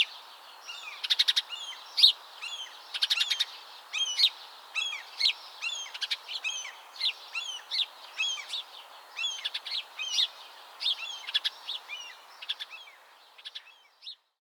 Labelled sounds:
House Sparrow (Passer domesticus)
- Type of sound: call